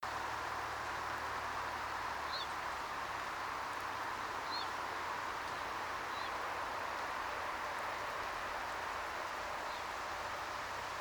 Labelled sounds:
Eurasian Siskin (Spinus spinus)
- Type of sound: flight call
- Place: Hov, Uppsala, Uppsala län, Sweden
- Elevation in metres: 30
- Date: 2017-10-01 09:30
- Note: The same bird and upload us XC389520 but in original version